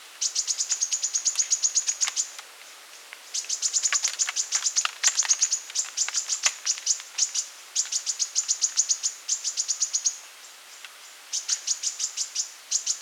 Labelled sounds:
Mrs. Gould's Sunbird (Aethopyga gouldiae)
- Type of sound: call